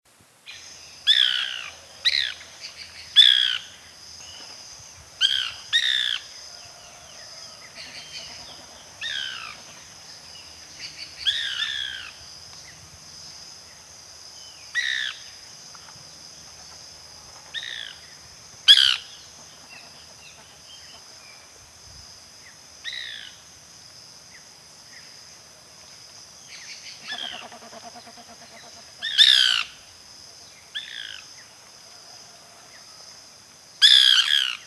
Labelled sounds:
White Woodpecker (Melanerpes candidus)
- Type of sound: call
- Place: CEPLAC Una, Una, Bahia, Brazil
- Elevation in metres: 80
- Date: 2008-06-19 8:00
- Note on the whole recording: DCB 619-11